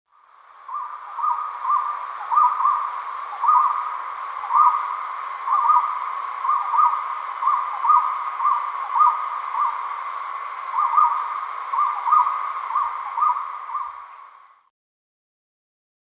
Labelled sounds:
Golden-throated Barbet (Psilopogon franklinii)
- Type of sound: song
- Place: Doi Inthanon, Thailand
- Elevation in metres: 3000